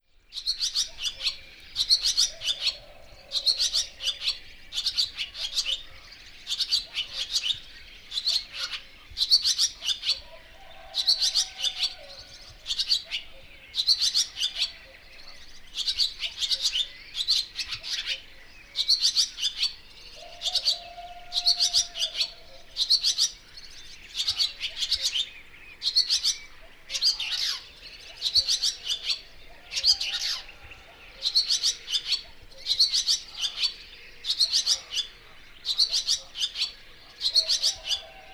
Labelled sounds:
Barn Swallow (Hirundo rustica)
- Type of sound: song
- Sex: male
- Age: adult
- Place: Tierra de Tábara (near Escober de Tábara), Zamora, Castilla y León, Spain
- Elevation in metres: 800
- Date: 2023-05-09 6:42
- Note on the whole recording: Bird singing in the village